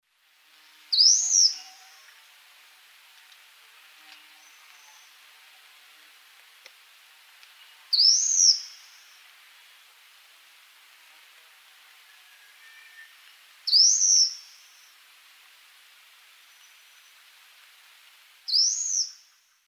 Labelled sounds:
Slaty-backed Chat-Tyrant (Ochthoeca cinnamomeiventris)
- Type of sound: song
- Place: Napo: upper Cordillera de los Huacamayos, Ecuador
- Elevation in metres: 2200